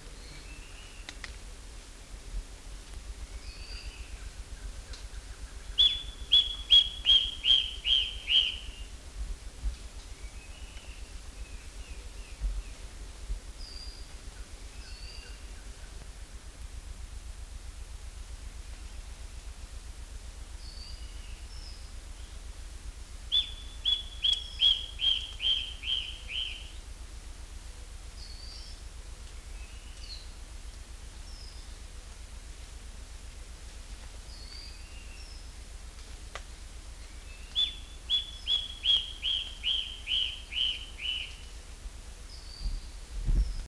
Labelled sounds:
Yellow-browed Antbird (Hypocnemis hypoxantha)
- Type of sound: song